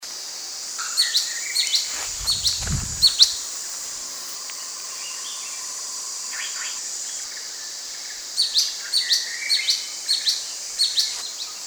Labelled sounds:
Violet Cuckoo (Chrysococcyx xanthorhynchus)
- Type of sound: song
- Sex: male
- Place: Cát Tiên National Park, Vietnam
- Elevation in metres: 130
- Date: 2018-03-21 09:15
- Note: One bird in big tree above Dac Lua Road